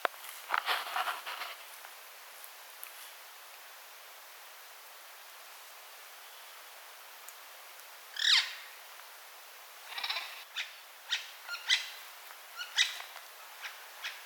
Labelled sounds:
Hispaniolan Amazon (Amazona ventralis)
- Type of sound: call
- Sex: female, male
- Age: adult
- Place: Duvergé (near Puerto Escondido), Duverge, Independencia Province, Dominican Republic
- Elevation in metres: 400
- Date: 2023-03-04 09:00
- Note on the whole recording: Calls from a pair perched in separate trees about 12 meters above ground